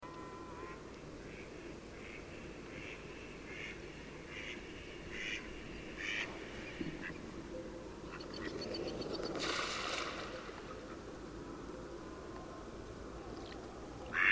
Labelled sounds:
Mallard (Anas platyrhynchos)
- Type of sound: call
- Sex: female
- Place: Brénod, Ain, Auvergne-Rhône-Alpes, France
- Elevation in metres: 900
- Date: 2018-10-13 07:00